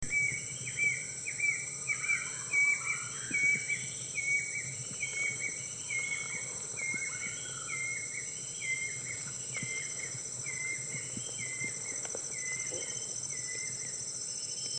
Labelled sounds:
Banded Kingfisher (Lacedo pulchella)
- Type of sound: song
- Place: Gomantong Caves, Kinabatangan, Sabah, Malaysia
- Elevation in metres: 30
- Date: 2014-09-18 14:00